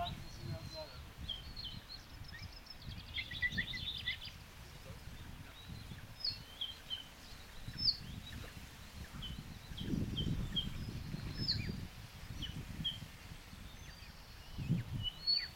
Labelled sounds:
Blyth's Reed Warbler (Acrocephalus dumetorum)